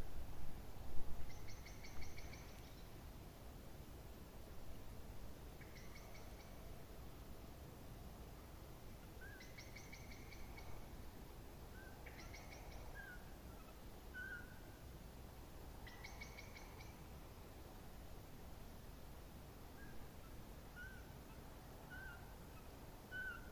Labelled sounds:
Eurasian Pygmy Owl (Glaucidium passerinum)
- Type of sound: call